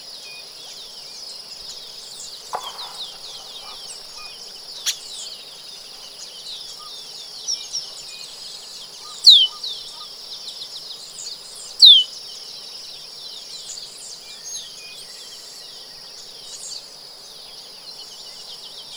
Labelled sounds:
Chestnut-capped Blackbird (Chrysomus ruficapillus)